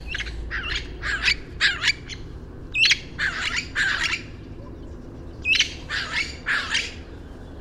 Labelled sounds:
Red-lored Amazon (Amazona autumnalis)
- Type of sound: flight call
- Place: Rancho Isla, Papantla, Veracruz, Mexico
- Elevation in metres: 180
- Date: 2017-01-22 08:00